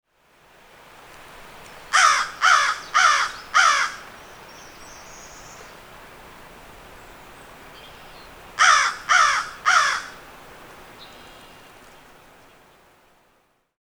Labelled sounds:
American Crow (Corvus brachyrhynchos)
- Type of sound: canto
- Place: Hanna Park Campground, United States
- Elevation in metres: 5
- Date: 2019-04-18 18:35